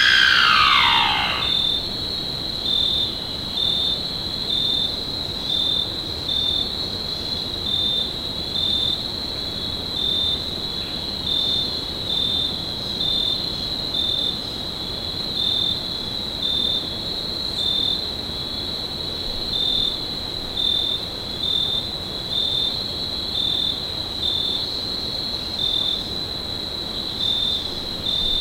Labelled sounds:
Wattled Guan (Aburria aburri)
- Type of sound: song